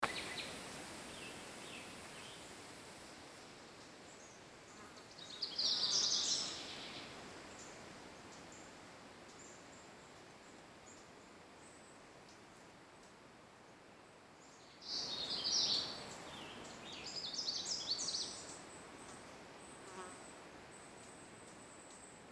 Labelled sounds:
Canada Warbler (Cardellina canadensis)
- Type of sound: song
- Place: Carlisle Swamp, Estabrook Woods, Middlesex County, Massachusetts, United States
- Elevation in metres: 60
- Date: 2015-06-22 11:00
- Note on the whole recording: During swamp survey for Canada Warbler territories. This recording is birds 2 and 3 of 3 singing on territory. As I passed through territory of 2nd bird, 3rd was still a hundred yards north, but as I approached its territory, 2nd seems to have followed. Thus, both birds singing singing perhaps only 200 feet apart. After recording I exited the swamp to avoid any further disruption